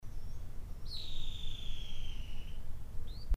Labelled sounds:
Streak-headed Woodcreeper (Lepidocolaptes souleyetii)
- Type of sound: song
- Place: Finca Ramírez, vereda Ayacucho, San Cayetano, Norte de Santander, Colombia
- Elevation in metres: 550
- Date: 2009-12-19 08:00